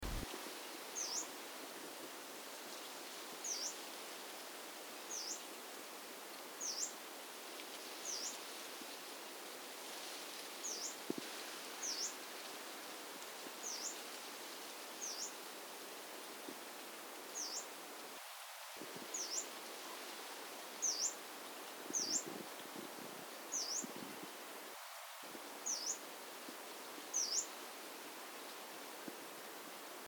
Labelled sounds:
Yellow-browed Warbler (Phylloscopus inornatus)
- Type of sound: call
- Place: Camb, Mid-Yell, Yell, Shetland, United Kingdom
- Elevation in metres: 40
- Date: 2009-10-06 16:00
- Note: One of three in a small garden